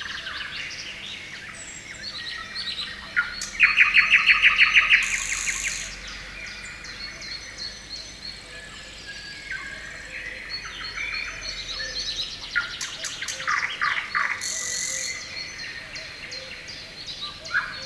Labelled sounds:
Thrush Nightingale (Luscinia luscinia)
- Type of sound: song